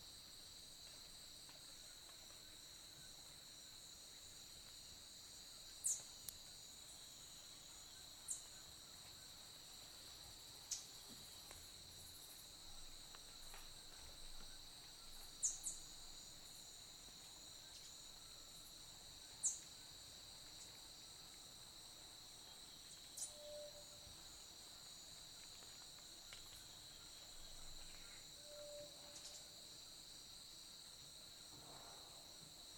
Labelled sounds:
Green Honeycreeper (Chlorophanes spiza)